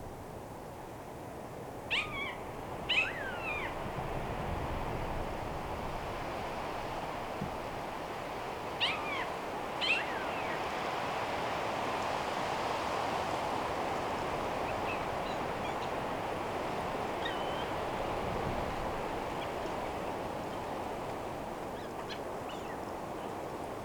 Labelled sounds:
Siberian Jay (Perisoreus infaustus)